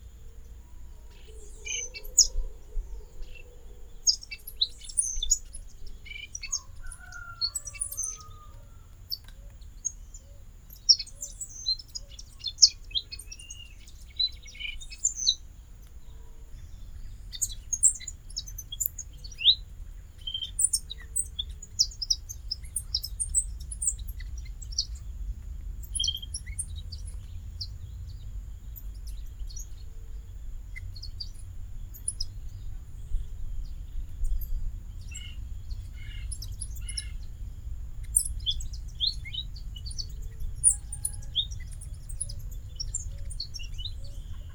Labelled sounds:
White-vented Euphonia (Euphonia minuta)
- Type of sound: song